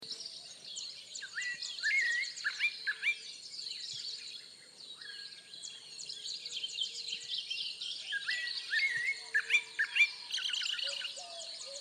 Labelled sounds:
Rufous-backed Thrush (Turdus rufopalliatus)
- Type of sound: song
- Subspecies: rufopalliatus
- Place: Arroyo Mentidero y Rio Cuchujaqui, Sonora, Mexico
- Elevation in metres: 200
- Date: 2019-07-28 05:19
- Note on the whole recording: interval shortened at 3:19, after which much more distant (presumably the same bird); singing from just under the canopy of 10 m, dry, leguminous TDF; best about 1:24 to 3:10; a.k.a. T. r. grisior